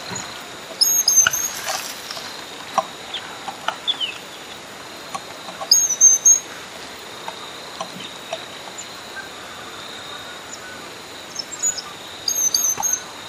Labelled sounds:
Cattle Tyrant (Machetornis rixosa)
- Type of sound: song
- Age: adult
- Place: Santa Rita do Novo Destino, Goiás, Chácara Jayrson, Brazil
- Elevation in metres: 500
- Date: 2020-07-15 6:01